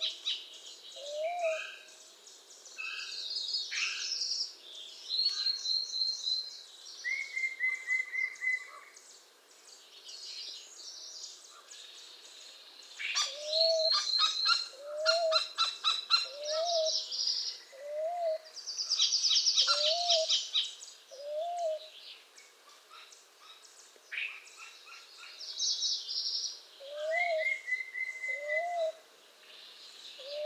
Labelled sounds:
Common Ground Dove (Columbina passerina)
- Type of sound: song